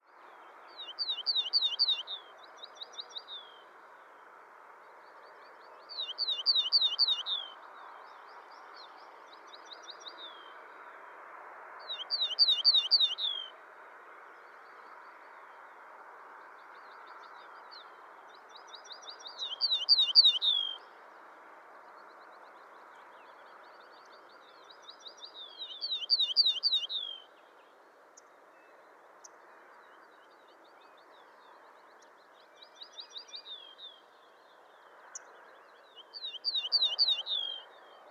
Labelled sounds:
Ortolan Bunting (Emberiza hortulana)
- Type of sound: song
- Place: Flurkmark, Västerbottens län, Sweden
- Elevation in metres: 80
- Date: 2018-05-11 06:00